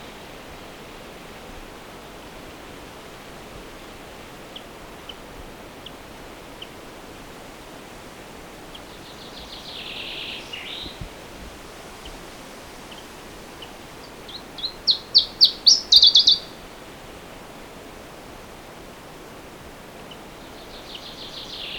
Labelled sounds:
Iberian Chiffchaff (Phylloscopus ibericus)